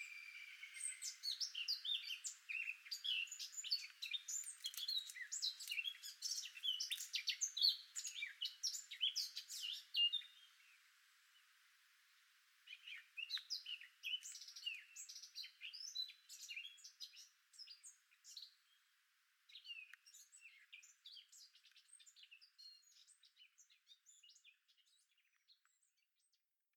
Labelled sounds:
Eurasian Blackcap (Sylvia atricapilla)
- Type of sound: song